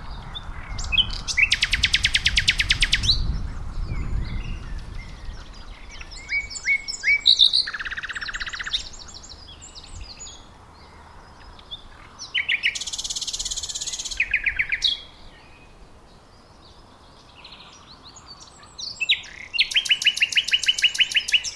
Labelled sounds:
Common Nightingale (Luscinia megarhynchos)
- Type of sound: song